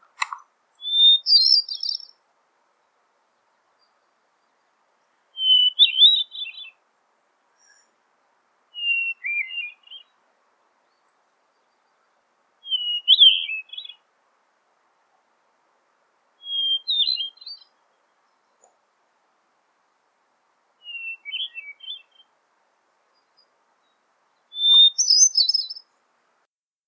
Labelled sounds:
Hermit Thrush (Catharus guttatus)
- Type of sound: song